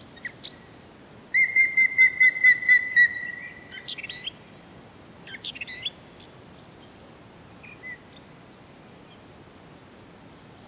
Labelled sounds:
Grey-headed Woodpecker (Picus canus)